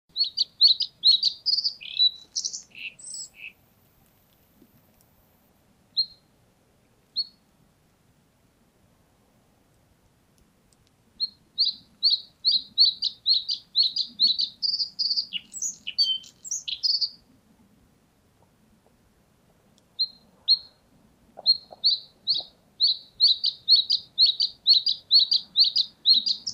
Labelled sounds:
Bluethroat (Luscinia svecica)
- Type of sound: song
- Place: Brandenburg (near Storkow (Mark)), Brandenburg, Germany
- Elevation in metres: 40
- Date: 2017-04-20 20:54